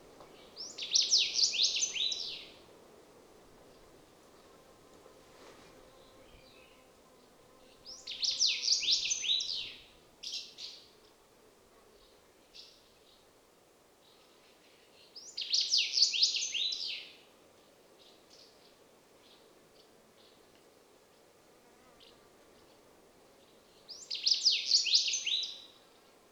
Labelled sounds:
House Bunting (Emberiza sahari)
- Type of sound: song
- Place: Province de Boulemane, Fès-Meknès, Morocco
- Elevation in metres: 1200
- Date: 2019-05-12 10:00